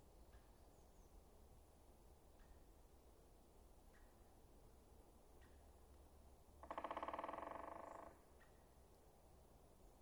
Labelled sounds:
White-backed Woodpecker (Dendrocopos leucotos)